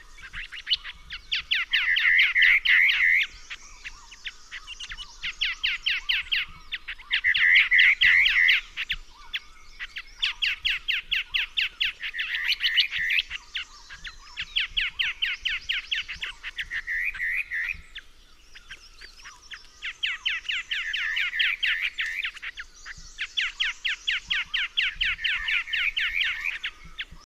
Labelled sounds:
Spot-breasted Parrotbill (Paradoxornis guttaticollis)
- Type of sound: call?